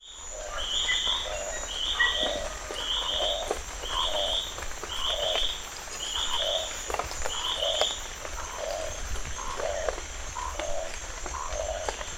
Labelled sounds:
Tawny-tufted Toucanet (Selenidera nattereri)
- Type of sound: song
- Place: Novo Airão, Amazonas, Brazil
- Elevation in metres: 70
- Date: 2017-10-13 07:30